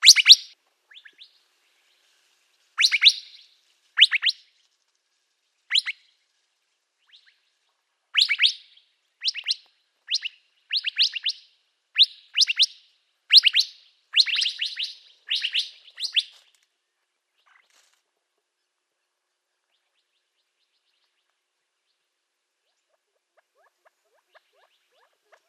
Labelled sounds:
Curve-billed Thrasher (Toxostoma curvirostre)
- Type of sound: dawn calling